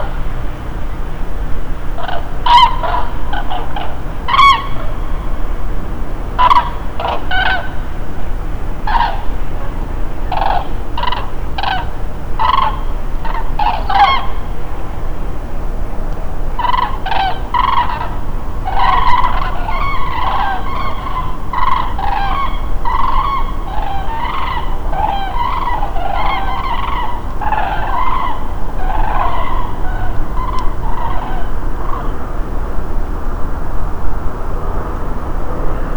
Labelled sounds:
Common Crane (Grus grus)
- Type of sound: nocturnal flight call